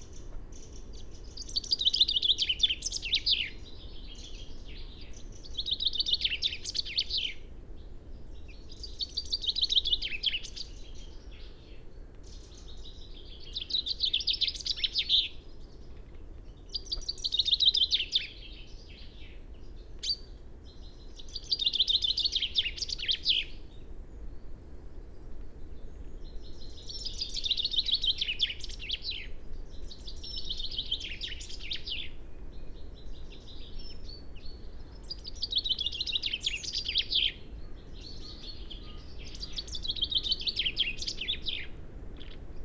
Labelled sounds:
Common Chaffinch (Fringilla coelebs)
- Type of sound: song